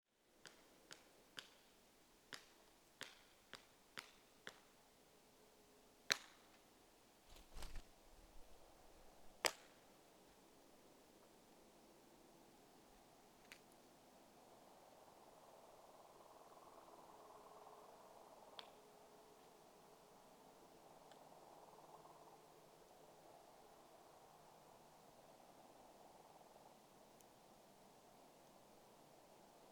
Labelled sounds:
European Nightjar (Caprimulgus europaeus)
- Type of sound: call, song, wingflap
- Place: Mohemmet, Skallhult, Brevik Västergötland, Sweden
- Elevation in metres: 200
- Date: 2016-07-06 00:22